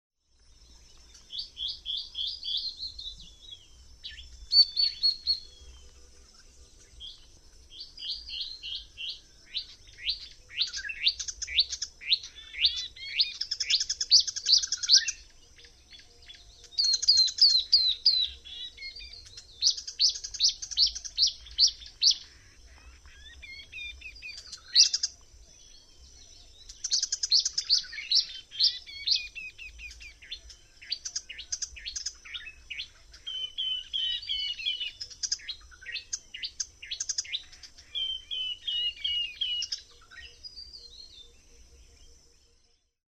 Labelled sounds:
Red-faced Cisticola (Cisticola erythrops)
- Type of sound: song
- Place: Atewa Farmbush, Sagyimase, Ghana
- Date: 2022-03-12 06:30